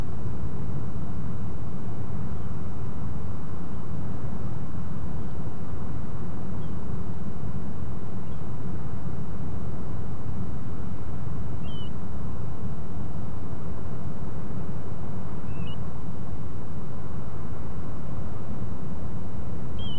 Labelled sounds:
European Golden Plover (Pluvialis apricaria)
- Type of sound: flight call
- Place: Tory Island, County Donegal, County Donegal, Ireland
- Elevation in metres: 10
- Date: 2021-10-10 08:00